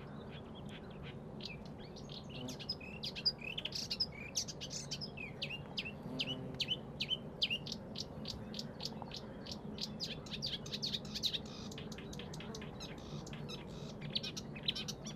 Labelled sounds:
Marsh Warbler (Acrocephalus palustris)
- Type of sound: song